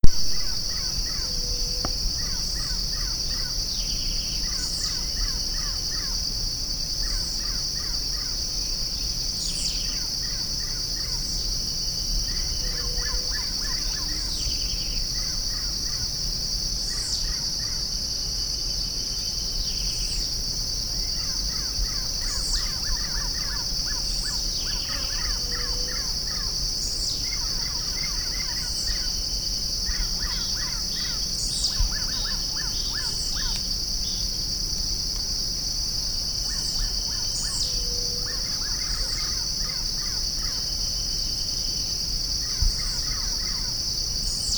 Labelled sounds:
Red-browed Amazon (Amazona rhodocorytha)
- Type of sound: flight call
- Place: Macaé, Rio de Janeiro, Brazil
- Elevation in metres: 10
- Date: 2012-12-01 06:30
- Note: They are very abundant in Macaé